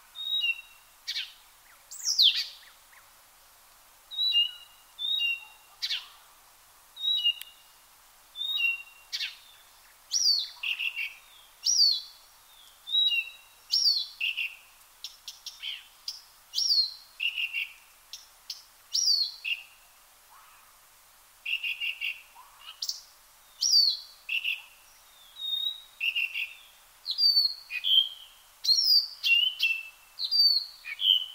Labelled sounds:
Blyth's Reed Warbler (Acrocephalus dumetorum)